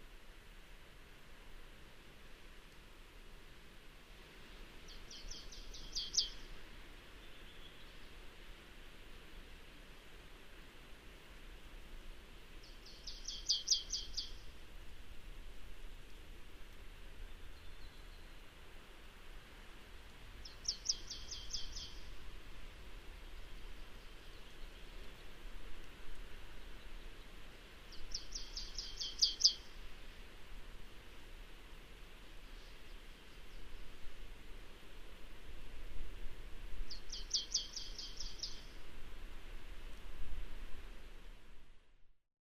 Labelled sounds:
White-capped Bunting (Emberiza stewarti)
- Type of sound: song